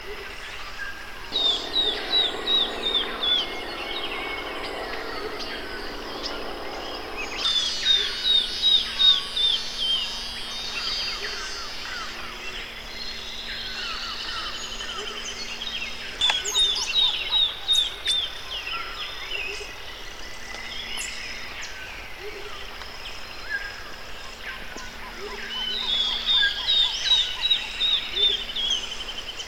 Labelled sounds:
Olivaceous Woodcreeper (Sittasomus griseicapillus)
- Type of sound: song
- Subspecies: amazonus
- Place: Gavilan road, Amazonas, Venezuela
- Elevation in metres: 100
- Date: 1997-03-28 06:30
- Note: ID certainty 100%. (Archiv. tape 58 side A track 5 seq. B)